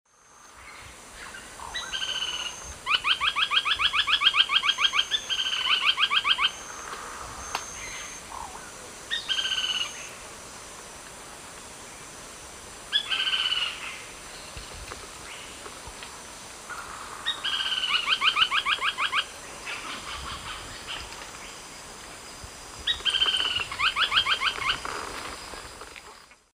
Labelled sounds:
Dark-breasted Spinetail (Synallaxis albigularis)
- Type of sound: song
- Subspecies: albigularis
- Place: Pastaza: Kapawi area, left bank Río Pastaza, Ecuador
- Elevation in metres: 250